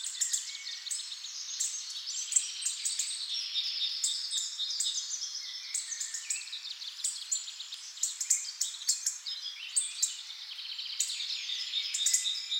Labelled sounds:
Hawfinch (Coccothraustes coccothraustes)